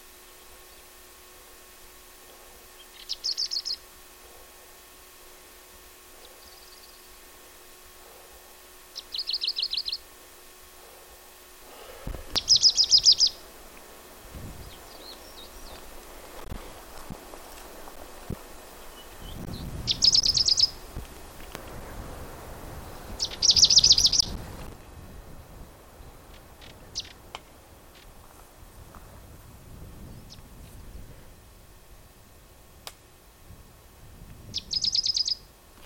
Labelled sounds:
Tickell's Leaf Warbler (Phylloscopus affinis)
- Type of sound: song